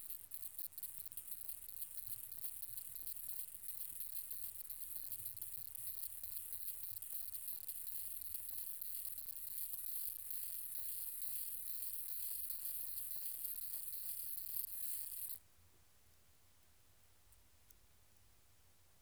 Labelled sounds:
Stripe-winged Grasshopper (Stenobothrus lineatus)
- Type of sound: courtship song